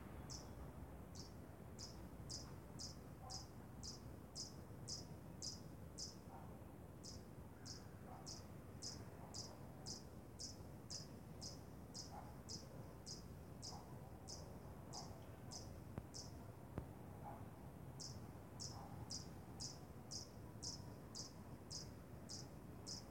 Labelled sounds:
Sparkling Violetear (Colibri coruscans)
- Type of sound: song